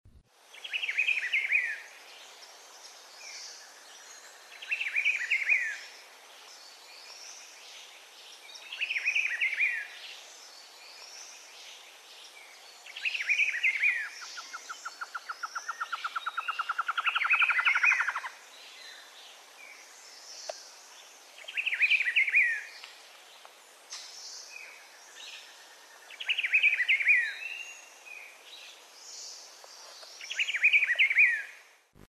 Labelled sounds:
Rufous-browed Peppershrike (Cyclarhis gujanensis)
- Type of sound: song
- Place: Montibelli, Nicaragua
- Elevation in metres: 550